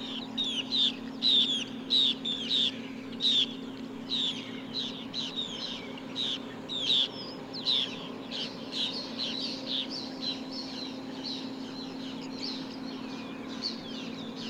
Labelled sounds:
Whiskered Tern (Chlidonias hybrida)
- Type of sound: call